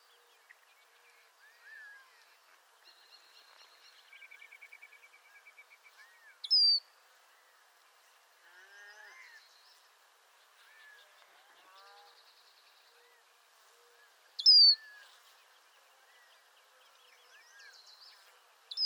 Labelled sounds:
Brown-headed Cowbird (Molothrus ater)